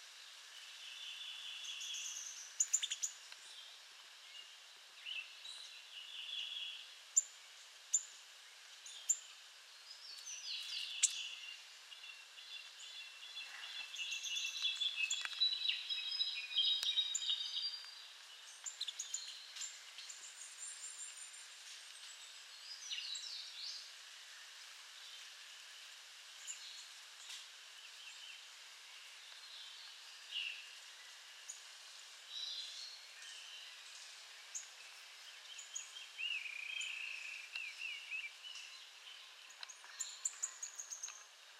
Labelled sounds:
Red-headed Tanager (Piranga erythrocephala)
- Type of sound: call